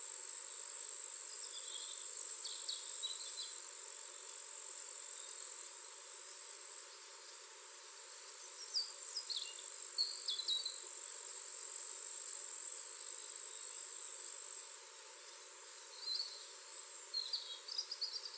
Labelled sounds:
European Robin (Erithacus rubecula)
- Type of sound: song